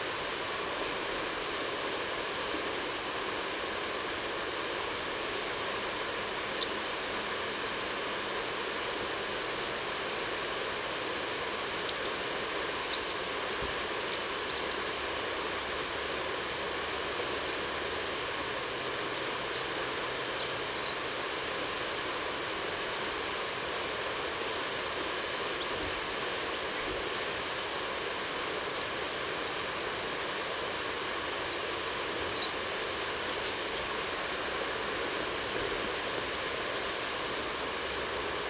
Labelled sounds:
Hawfinch (Coccothraustes coccothraustes)
- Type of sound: call
- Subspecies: coccothraustes
- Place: Kemnay, Aberdeenshire, Scotland, United Kingdom
- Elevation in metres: 90
- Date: 2024-01-12 13:37